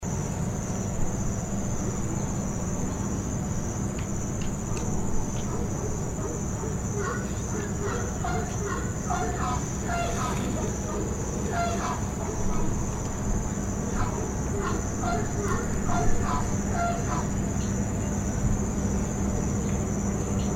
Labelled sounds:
Horned Screamer (Anhima cornuta)
- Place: Colombia Arauca, Laguna Rodriguera, Colombia
- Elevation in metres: 100
- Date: 2012-06-05 07:56